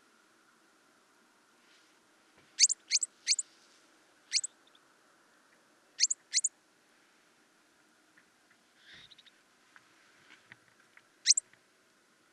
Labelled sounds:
Henderson's Ground Jay (Podoces hendersoni)
- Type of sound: call